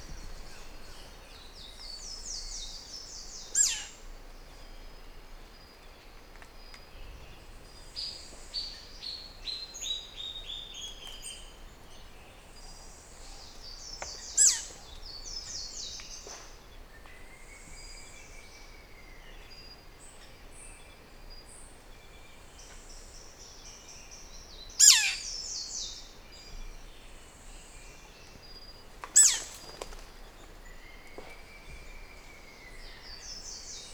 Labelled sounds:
Black-throated Grosbeak (Saltator fuliginosus)
- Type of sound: call
- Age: adult
- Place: Iguaí, Bahia, Brazil
- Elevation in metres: 950
- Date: 2023-10-19 05:15